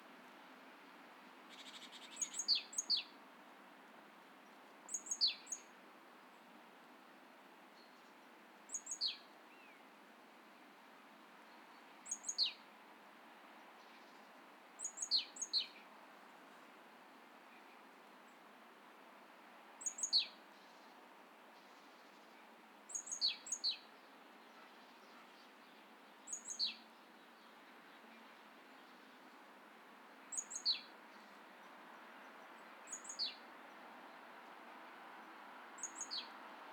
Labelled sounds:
Great Tit (Parus major)
- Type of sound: call
- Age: adult
- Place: Rönsberg, Schlins/Röns, Vorarlberg, Austria
- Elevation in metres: 550
- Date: 2021-02-05 13:20